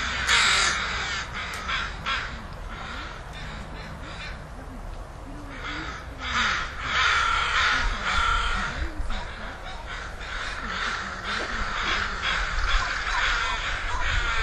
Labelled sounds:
American Crow (Corvus brachyrhynchos)
- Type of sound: call